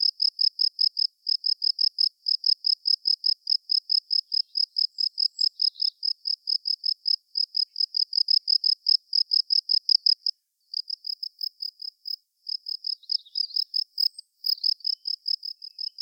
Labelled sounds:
Field Cricket (Gryllus campestris)
- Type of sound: song